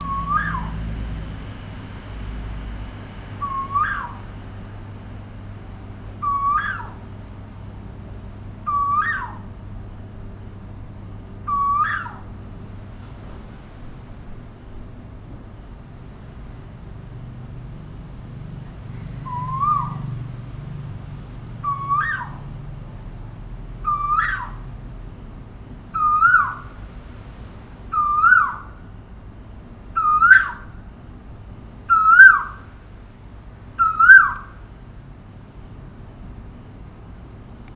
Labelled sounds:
Asian Koel (Eudynamys scolopaceus)
- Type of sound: dawn song
- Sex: male
- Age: adult
- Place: หาดเจ้าสำราญ (near Tambon Hat Chao Samran), Amphoe Mueang Phetchaburi, Chang Wat Phetchaburi, Thailand
- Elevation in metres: 0
- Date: 2023-12-08 05:54